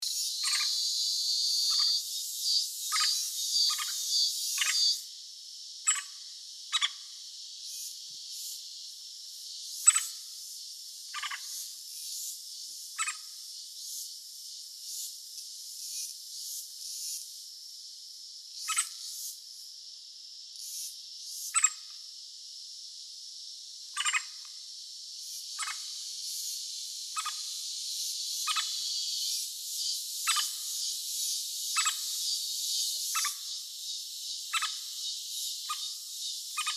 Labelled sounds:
Crimson-crested Woodpecker (Campephilus melanoleucos)
- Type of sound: call
- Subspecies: melanoleucos
- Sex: female
- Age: adult
- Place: Barba Azul Nature Reserve, Beni, Bolivia
- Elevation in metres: 150
- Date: 2021-11-17 14:55
- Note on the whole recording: female in canopy of 15 m trees in a palm forest island; horrible cicadas; heavily filtered cicadas for mp3 and they are still a problem